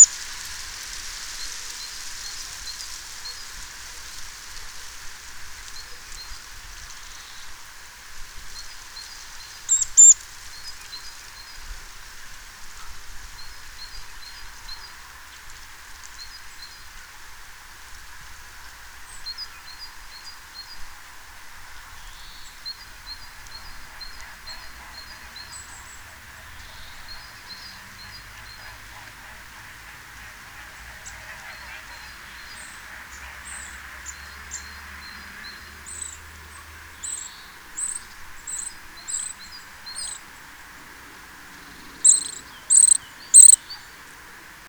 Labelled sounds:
Eurasian Nuthatch (Sitta europaea)
- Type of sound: song